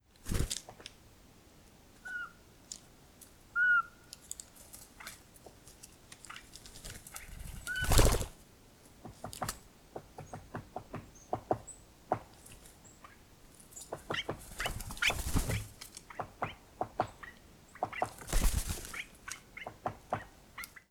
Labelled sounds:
Siberian Jay (Perisoreus infaustus)
- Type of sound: call
- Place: Stor-Bränntjärnmyran, Vindeln Municipality, Västerbottens län, Sweden
- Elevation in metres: 220
- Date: 2021-09-29 15:00